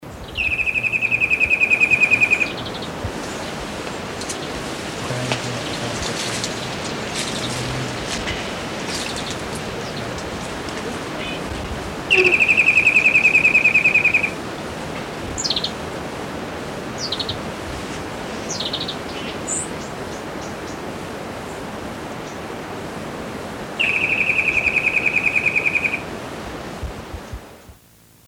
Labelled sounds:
Equatorial Antpitta (Grallaria saturata)
- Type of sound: alarm call
- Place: Azuay: Río Mazan, Ecuador
- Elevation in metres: 3300
- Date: 1995-02-15